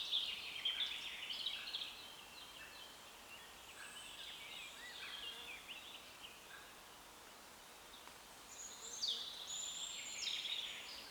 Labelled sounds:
Eurasian Blackcap (Sylvia atricapilla)
- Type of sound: song